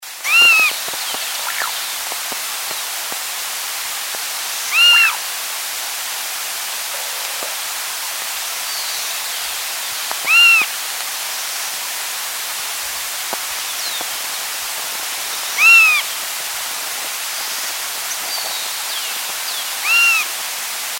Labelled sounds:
Thick-billed Miner (Geositta crassirostris)
- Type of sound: song?
- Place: Lomas de Lachay, Lima, Peru
- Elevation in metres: 450
- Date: 2003-05-10 11:00